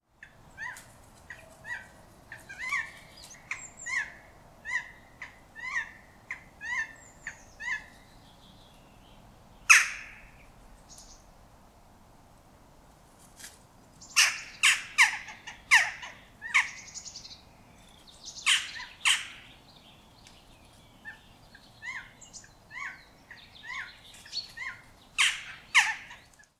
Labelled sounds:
Western Jackdaw (Coloeus monedula)
- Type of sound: call
- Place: Baggböle, Umeå, Västerbottens län, Sweden
- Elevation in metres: 10
- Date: 2020-04-06 09:00
- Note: Contact calls at breeding site